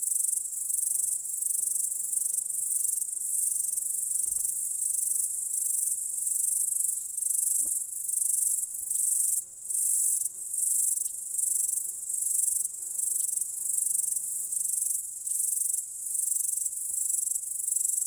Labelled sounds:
Calabrian Green Bush-cricket (Tettigonia silana)
- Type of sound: calling song